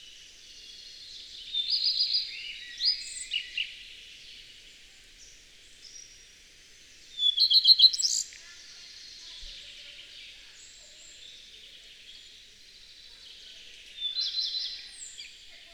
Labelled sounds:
Common Redstart (Phoenicurus phoenicurus)
- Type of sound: song
- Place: Marsicovetere, Provincia di Potenza, Basilicata, Italy
- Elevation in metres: 1300
- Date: 2017-06-08 09:30